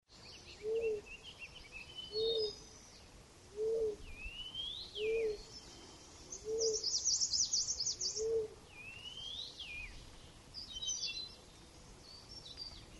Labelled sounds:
Barred Cuckoo-Dove (Macropygia unchall)
- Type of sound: call
- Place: Kolbong Forest, Darjeeling, West Bengal, India
- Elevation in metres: 2200
- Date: 2016-05-26 08:05